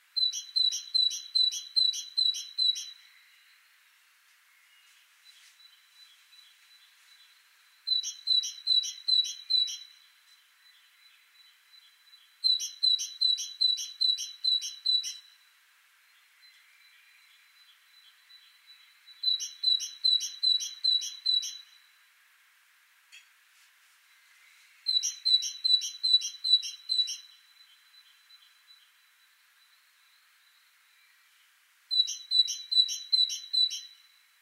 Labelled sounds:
Great Tit (Parus major)
- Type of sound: song